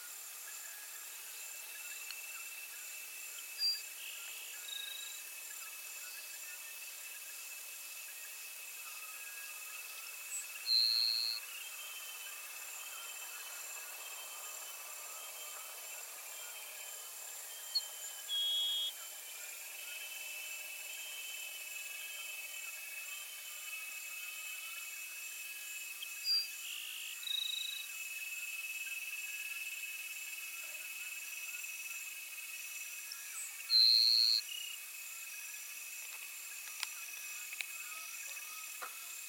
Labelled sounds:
Grassland Sparrow (Ammodramus humeralis)
- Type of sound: song